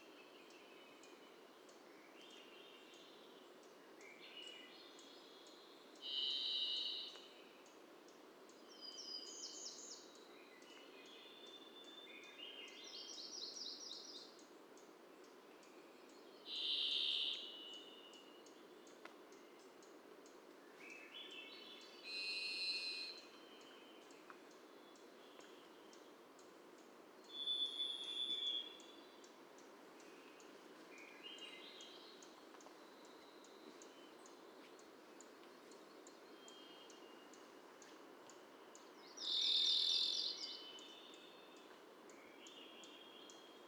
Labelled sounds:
Varied Thrush (Ixoreus naevius)
- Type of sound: song